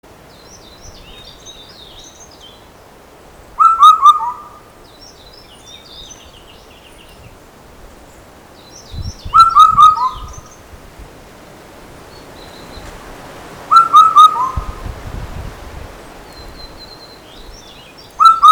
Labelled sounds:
Indian Cuckoo (Cuculus micropterus)
- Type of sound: song
- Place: Khasanskiy rayon, Primorskiy kray, Russian Federation
- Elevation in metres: 130
- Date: 2016-05-18 10:00